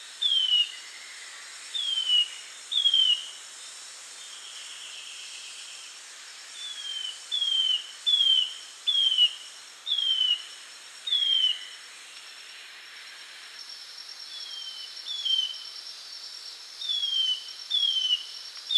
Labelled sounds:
Alagoas Antwren (Myrmotherula snowi)